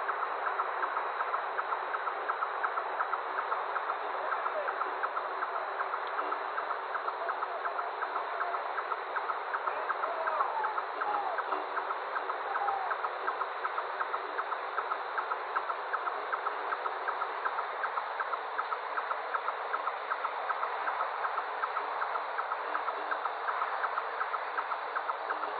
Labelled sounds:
Red-necked Nightjar (Caprimulgus ruficollis)
- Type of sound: song